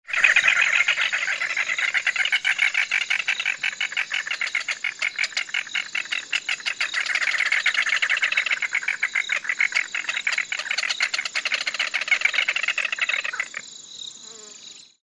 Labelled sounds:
Chaplin's Barbet (Lybius chaplini)
- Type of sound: song
- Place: farms west of Chisamba, Central province, Zambia
- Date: 2017-12-04 06:45
- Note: Chorus of at least 2 birds